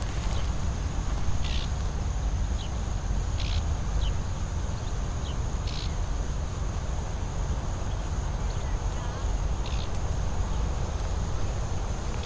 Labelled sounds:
Eurasian Reed Warbler (Acrocephalus scirpaceus)
- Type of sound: call